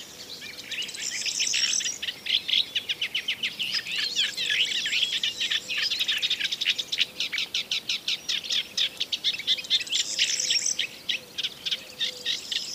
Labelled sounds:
Eurasian Reed Warbler (Acrocephalus scirpaceus)